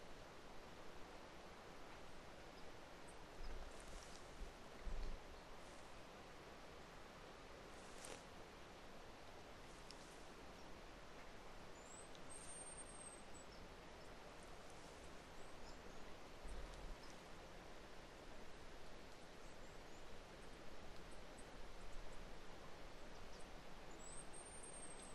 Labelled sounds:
Barred Fruiteater (Pipreola arcuata)
- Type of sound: song